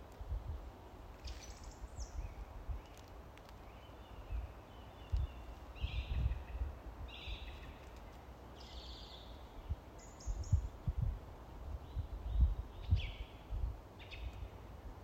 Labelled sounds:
Song Thrush (Turdus philomelos)
- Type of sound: song